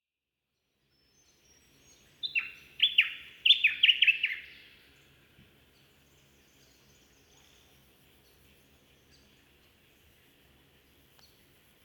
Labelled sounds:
Yellow-faced Honeyeater (Caligavis chrysops)
- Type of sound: song
- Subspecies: chrysops
- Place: Burralow Creek Campground, Blue Mountains, Australia
- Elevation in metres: 320
- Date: 2017-10-15 16:00